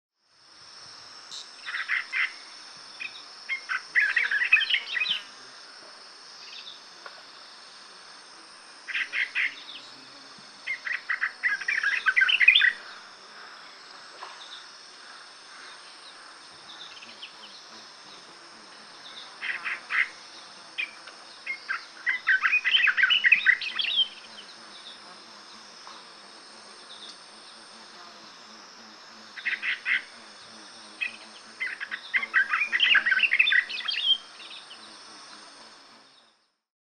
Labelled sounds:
Little Greenbul (Eurillas virens)
- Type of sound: song
- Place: Kasanka National Park, Northern Province, Zambia
- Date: 2016-09-22 17:00